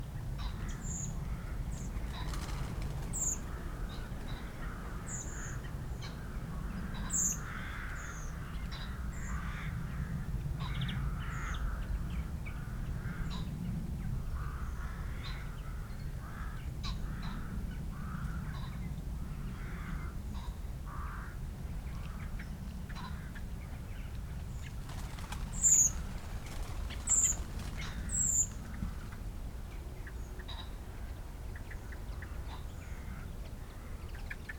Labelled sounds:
Redwing (Turdus iliacus)
- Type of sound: call, flight call
- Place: Ryedale District (near West Lutton), North Yorkshire, England, United Kingdom
- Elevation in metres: 100
- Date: 2016-12-09 08:18
- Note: Redwing calls ... not filtered ... open lavalier mics clipped to bush ... background noise ... time edited